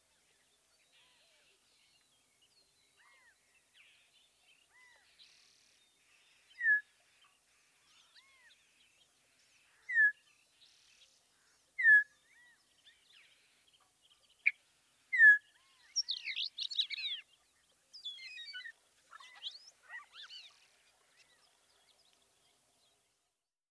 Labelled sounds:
Western Meadowlark (Sturnella neglecta)